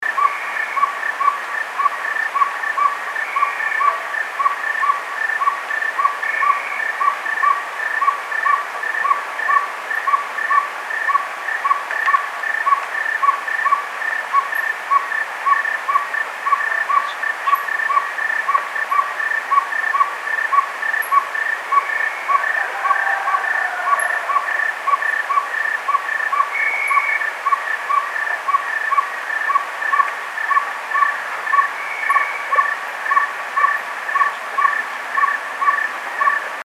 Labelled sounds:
Mountain Pygmy Owl (Glaucidium gnoma)
- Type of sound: song
- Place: NE slope Volcan de Fuego, Jalisco, Mexico
- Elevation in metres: 2000
- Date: 2015-04-05 19:39